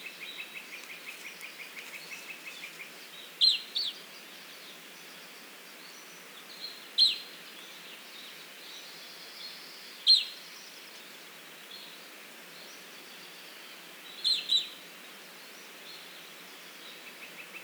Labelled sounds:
Evening Grosbeak (Hesperiphona vespertina)
- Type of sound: call